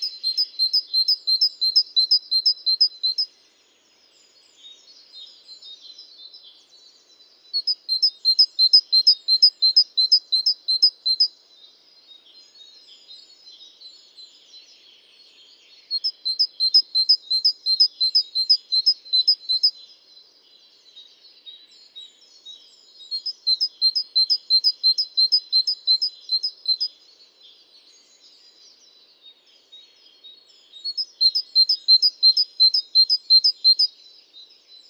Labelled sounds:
Great Tit (Parus major)
- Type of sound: song